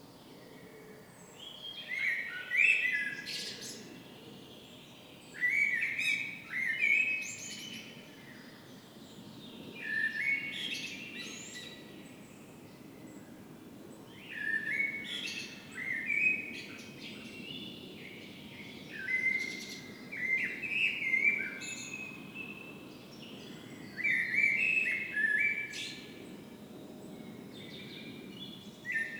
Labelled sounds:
Common Blackbird (Turdus merula)
- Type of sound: song